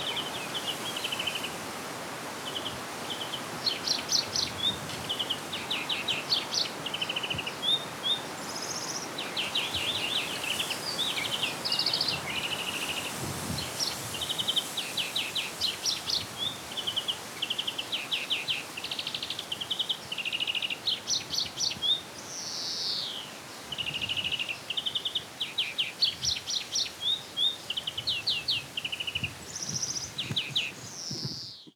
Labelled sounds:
European Greenfinch (Chloris chloris)
- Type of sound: song